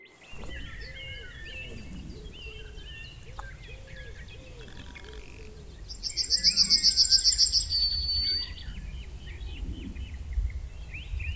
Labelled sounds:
Yellowhammer (Emberiza citrinella)
- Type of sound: evening song
- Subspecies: citrinella
- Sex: male
- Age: adult
- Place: Olbramovice, Benešov, Středočeský kraj, Czech Republic
- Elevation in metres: 480
- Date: 2023-05-28 20:30